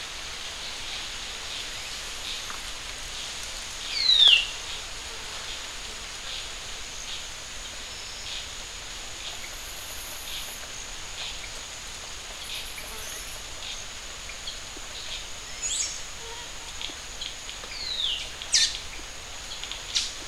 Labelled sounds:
Crimson-hooded Manakin (Pipra aureola)
- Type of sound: song